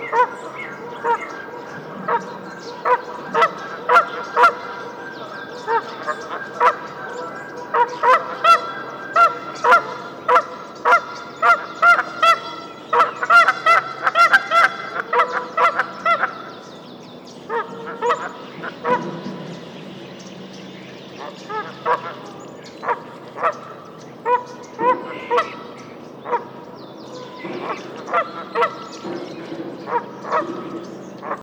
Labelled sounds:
Canada Goose (Branta canadensis)
- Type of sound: call